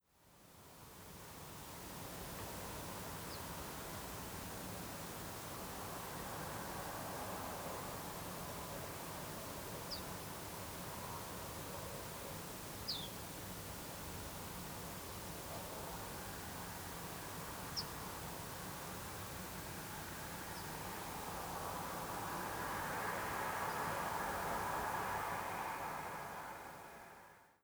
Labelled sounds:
Ortolan Bunting (Emberiza hortulana)
- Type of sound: nocturnal flight call
- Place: Hochdorf / Enz, Baden-Württemberg, Germany
- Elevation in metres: 360
- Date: 2023-09-03 05:56